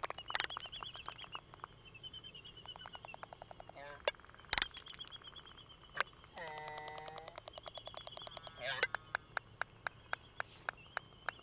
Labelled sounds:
Laysan Albatross (Phoebastria immutabilis)